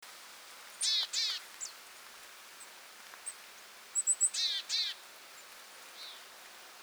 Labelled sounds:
Willow Tit (Poecile montanus)
- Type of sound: call
- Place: Potoczek, Kłodzko County, Lower Silesian Voivodeship, Poland
- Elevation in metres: 700
- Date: 2018-01-18 14:00